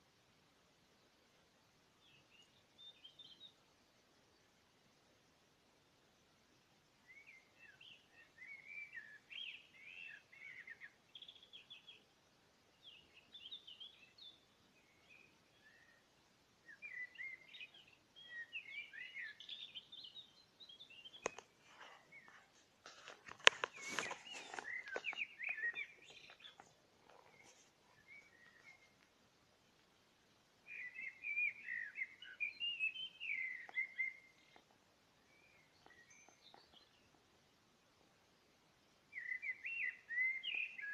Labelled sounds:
Common Blackbird (Turdus merula)
- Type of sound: song